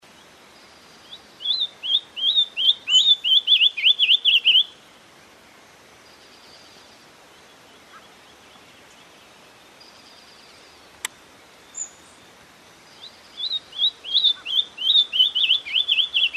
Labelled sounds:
Olive-crowned Yellowthroat (Geothlypis semiflava)
- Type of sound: Song
- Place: Hacienda La Clementina, Los Ríos, Ecuador
- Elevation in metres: 80
- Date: 2011-07-08 06:30